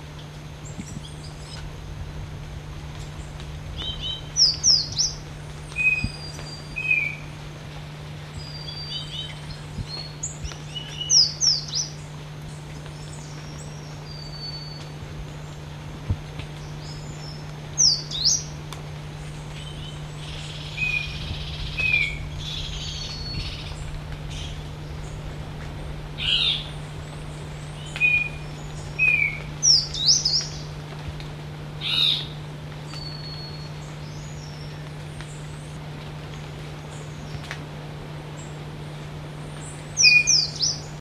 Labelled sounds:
Cabanis's Seedeater (Amaurospiza concolor)
- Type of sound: song